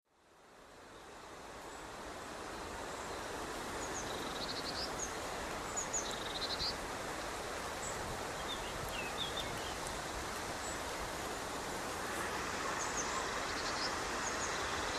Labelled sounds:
Eurasian Blue Tit (Cyanistes caeruleus)
- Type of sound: begging call, call
- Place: Parque do Bom Jesus (near Braga), Braga, Braga, Portugal
- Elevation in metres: 400
- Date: 2020-05-26 9:18